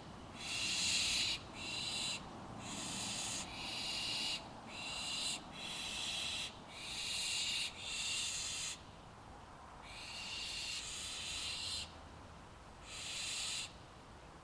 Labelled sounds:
Western Barn Owl (Tyto alba)